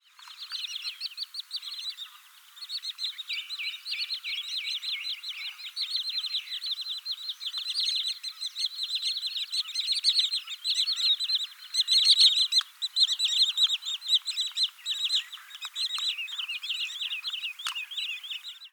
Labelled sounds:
Wood Sandpiper (Tringa glareola)
- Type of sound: flight call, song
- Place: Hanover Region (near Neustadt am Rübenberge), Lower Saxony, Germany
- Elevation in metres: 40
- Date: 2022-04-25 19:52